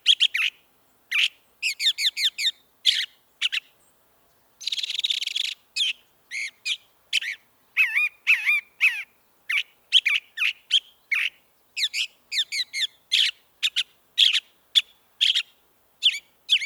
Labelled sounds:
California Thrasher (Toxostoma redivivum)
- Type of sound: song